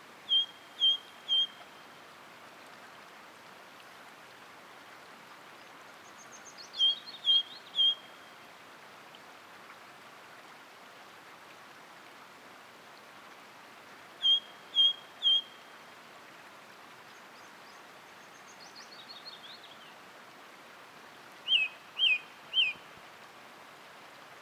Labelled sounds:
Ring Ouzel (Turdus torquatus)
- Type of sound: song